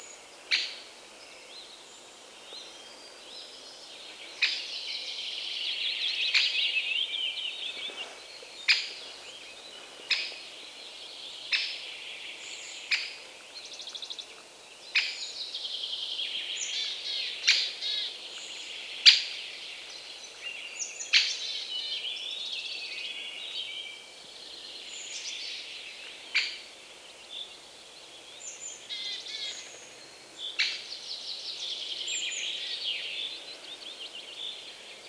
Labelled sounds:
Great Spotted Woodpecker (Dendrocopos major)
- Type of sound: call
- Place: Miesbach (near Schliersee), Oberbayern, Bayern, Germany
- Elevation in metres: 1300
- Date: 2019-05-31 07:30